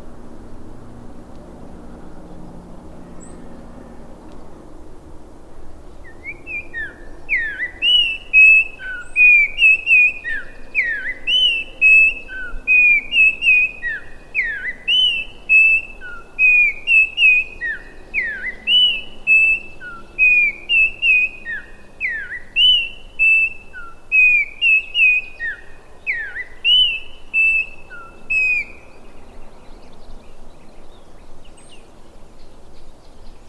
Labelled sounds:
Yellow-backed Oriole (Icterus chrysater)
- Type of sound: song